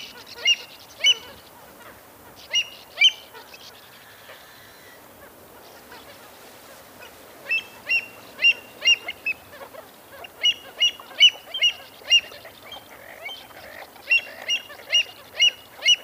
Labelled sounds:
American Avocet (Recurvirostra americana)
- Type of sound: call